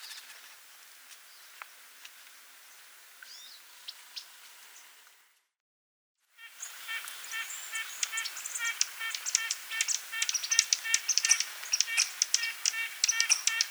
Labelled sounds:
Dark-eyed Junco (Junco hyemalis)